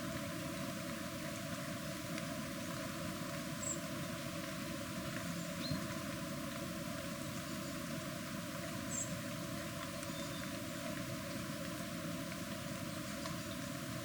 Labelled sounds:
Common Blackbird (Turdus merula)